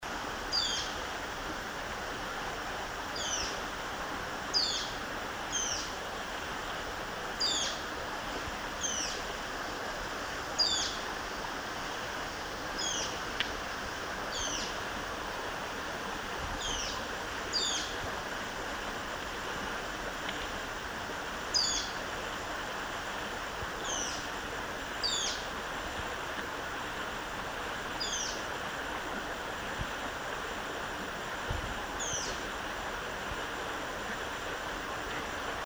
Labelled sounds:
Social Flycatcher (Myiozetetes similis)
- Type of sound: call
- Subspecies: texensis
- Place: Nacimiento area of Rio Sabinas, Tamaulipas, Mexico
- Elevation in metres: 200
- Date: 1991-08-04
- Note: Call duet between two birds